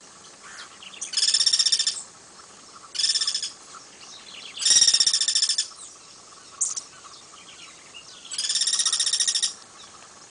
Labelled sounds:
Guira Cuckoo (Guira guira)
- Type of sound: call
- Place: Brazil Embrapa, Capão do Leão, Rio Grande do Sul, Brazil
- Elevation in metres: 17
- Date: 2009-05-01